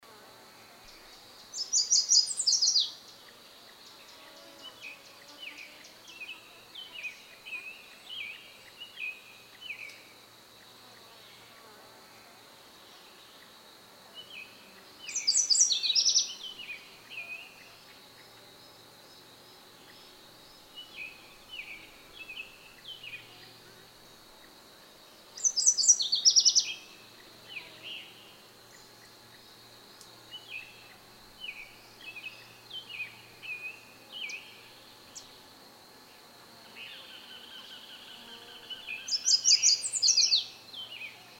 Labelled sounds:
American Yellow Warbler (Setophaga aestiva)
- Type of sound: song
- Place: Sunflower, Beeline Highway, Maricopa County, Arizona, United States
- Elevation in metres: 1100
- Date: 2014-07-04 06:48